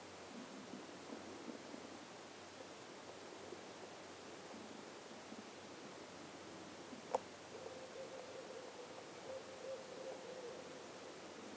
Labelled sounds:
Barred Owl (Strix varia)
- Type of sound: song